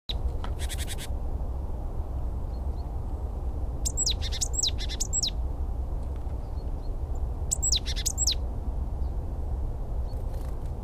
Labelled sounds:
Great Tit (Parus major)
- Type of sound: call
- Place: Dahme-Spreewald (near Heidesee), Brandenburg, Germany
- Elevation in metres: 40
- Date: 2014-02-12 08:20